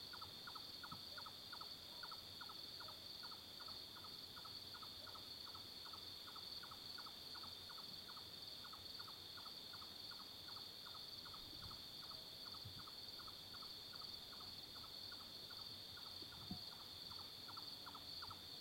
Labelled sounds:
Red-necked Nightjar (Caprimulgus ruficollis)
- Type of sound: song